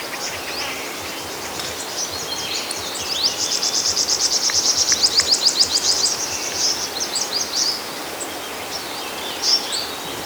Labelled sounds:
Purple Sunbird (Cinnyris asiaticus)
- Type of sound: song
- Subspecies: intermedius
- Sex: male
- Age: adult
- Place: Khuang Pao, Chom Thong District, Chiang Mai, Thailand
- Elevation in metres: 300
- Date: 2024-02-27 16:00